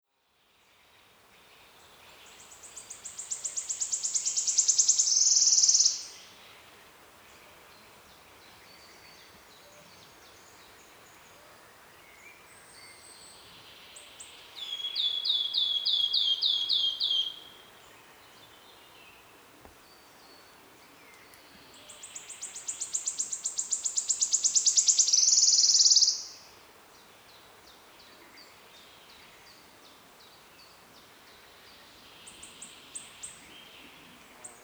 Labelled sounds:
Wood Warbler (Phylloscopus sibilatrix)
- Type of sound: song
- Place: Naturpark Stromberg-Heuchelberg, Baden-Württemberg, Germany
- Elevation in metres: 400
- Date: 2015-06-29
- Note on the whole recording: Deciduous forest, noon